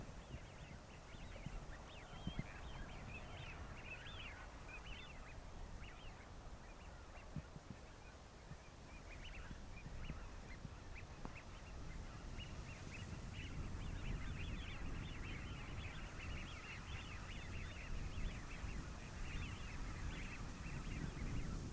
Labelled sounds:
Eurasian Wigeon (Mareca penelope)
- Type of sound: flight call
- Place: Gmina Kościan (near Sepienko), Powiat kościański, Wielkopolskie, Poland
- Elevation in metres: 60
- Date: 2021-03-06 10:30